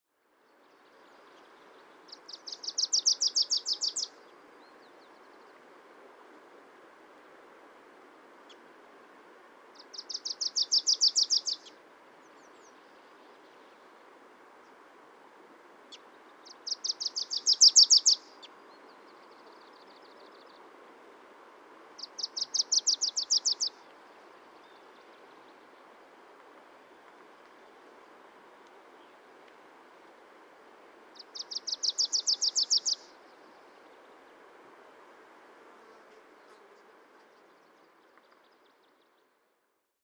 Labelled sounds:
Wilson's Warbler (Cardellina pusilla)
- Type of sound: song
- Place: Nome, Nome Census Area, Alaska, United States
- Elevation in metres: 0
- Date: 2017-06-07 15:07